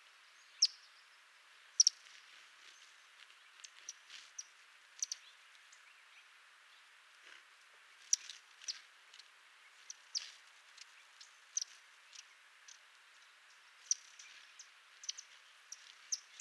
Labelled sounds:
Rivoli's Hummingbird (Eugenes fulgens)
- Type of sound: call